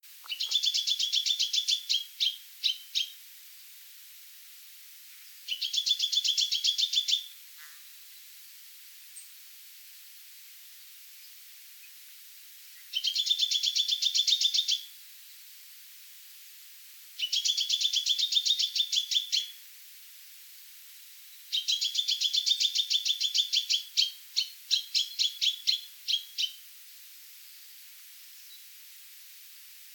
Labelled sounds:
Apo Sunbird (Aethopyga boltoni)
- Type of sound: call
- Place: Mt Apo, above Kidapawan City, Cotabato, Region XII, Philippines
- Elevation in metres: 1300
- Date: 2017-10-03 16:00